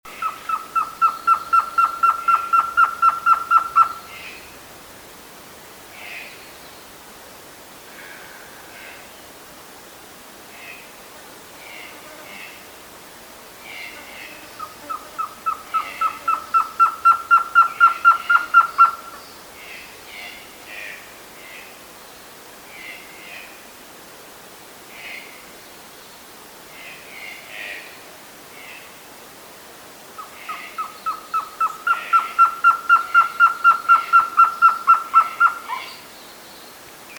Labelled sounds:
Surucua Trogon (Trogon surrucura)
- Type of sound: song
- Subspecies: aurantius
- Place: Itamonte, Itamonte, Minas Gerais, Brazil
- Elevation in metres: 1700
- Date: 2015-01-16 11:01